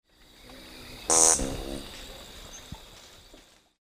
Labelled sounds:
Frilled Coquette (Lophornis magnificus)
- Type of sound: wing sound
- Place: Caiapônia, Goiás, Brazil
- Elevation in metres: 750
- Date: 2015-06-05 09:30